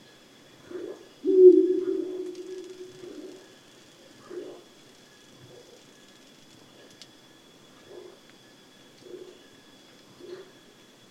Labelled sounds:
Vermiculated Fishing Owl (Scotopelia bouvieri)
- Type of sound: song